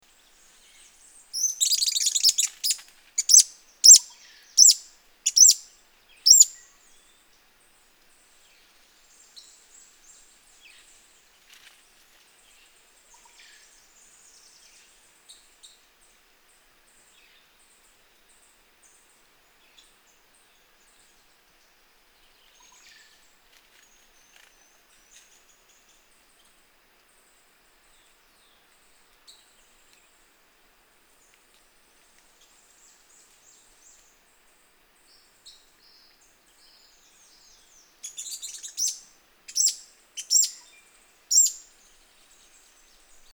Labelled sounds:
Inca Flycatcher (Leptopogon taczanowskii)
- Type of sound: call
- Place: Bosque Shollet, Villa Rica-Oxapampa Road, Pasco, Peru
- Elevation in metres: 2000
- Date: 2011-09-28 08:50
- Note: response to playback; various vocalizations from a single bird loosely associated with a mixed species flock. The bird was located about mid-height in tall roadside second growth